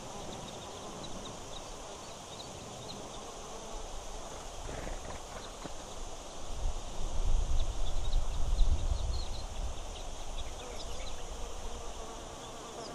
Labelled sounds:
Red Crossbill (Loxia curvirostra)